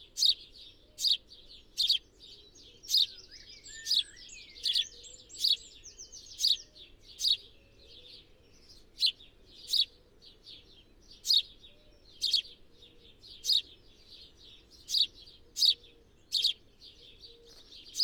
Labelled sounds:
House Sparrow (Passer domesticus)
- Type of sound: call